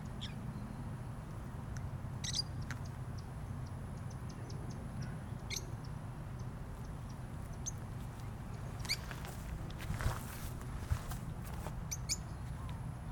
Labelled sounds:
Rosy-faced Lovebird (Agapornis roseicollis)
- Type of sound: call